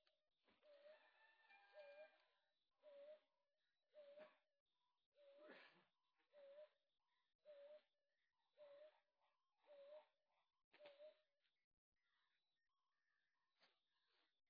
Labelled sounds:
Brown Hawk-Owl (Ninox scutulata)
- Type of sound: call